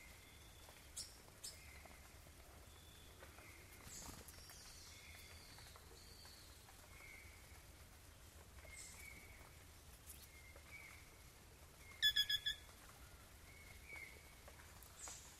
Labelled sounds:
Boa Nova Tapaculo (Scytalopus gonzagai)
- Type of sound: call